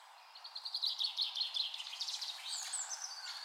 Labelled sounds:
Common Chaffinch (Fringilla coelebs)
- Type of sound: song
- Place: Arrondissement Eeklo (near Maldegem), East Flanders, Flanders, Belgium
- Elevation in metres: 20
- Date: 2023-03-11 08:30